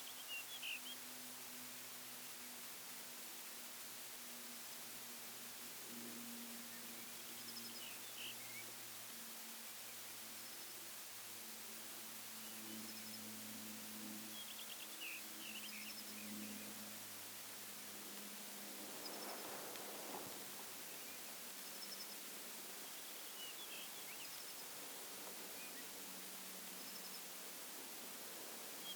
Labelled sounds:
Common Rock Thrush (Monticola saxatilis)
- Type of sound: song